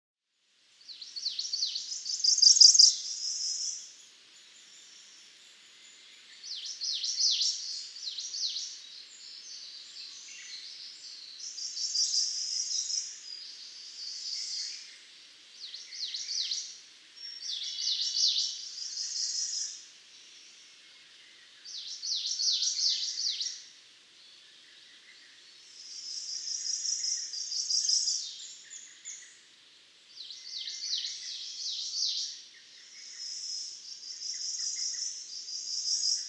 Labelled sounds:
Ijima's Leaf Warbler (Phylloscopus ijimae)
- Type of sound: song
- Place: Tairo-Ike, Miyakejima, Japan
- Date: 2015-05-21 10:00
- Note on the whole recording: Alternative song